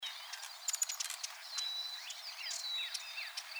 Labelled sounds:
Broad-billed Hummingbird (Cynanthus latirostris)
- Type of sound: call
- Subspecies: magicus
- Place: Portal, Arizona, United States
- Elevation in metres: 1400
- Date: 2011-07-12 06:57
- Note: chase call given in flight near feeder